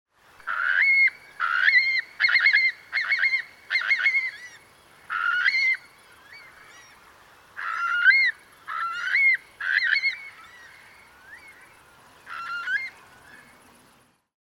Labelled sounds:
Eurasian Curlew (Numenius arquata)
- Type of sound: call
- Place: Flauwerse Inlagen, Zeeland, Netherlands
- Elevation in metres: 0
- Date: 2020-07-16 22:30